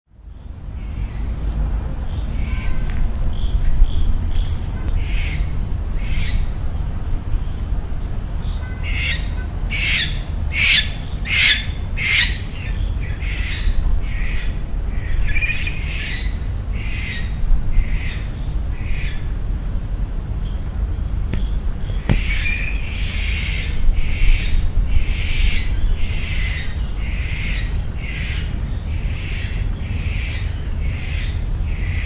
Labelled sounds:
Eastern Barn Owl (Tyto javanica)
- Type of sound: call, flight call
- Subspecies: stertens
- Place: University of Kerala (near Thiruvananthapuram), Thiruvananthapuram, Kerala, India
- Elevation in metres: 30
- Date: 2015-05-16 20:00
- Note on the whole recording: Three birds were seen and they were in a chasing game ; the loud call in the early stages of the recording was uttered during flight over my head about 20 ft high; then one of them settled on the first floor of a building and continuously repeated the call